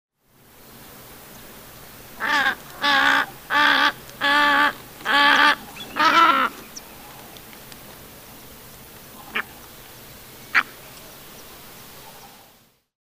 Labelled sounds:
Tricolored Heron (Egretta tricolor)
- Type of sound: call, flight call
- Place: River Lakes Conservation Area near Viera, Brevard Co, Florida, United States
- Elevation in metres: 0
- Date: 2018-12-06 09:17
- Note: called in flight and then after landing